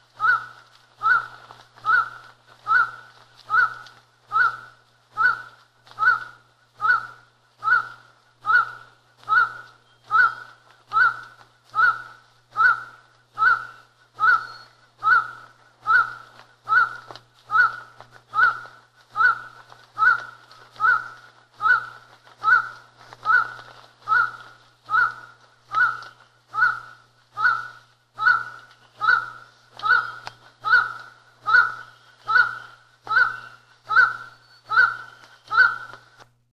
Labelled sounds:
Highland Tinamou (Nothocercus bonapartei)
- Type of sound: song